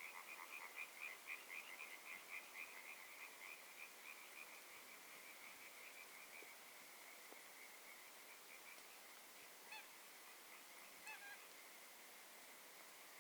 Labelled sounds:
Eurasian Coot (Fulica atra)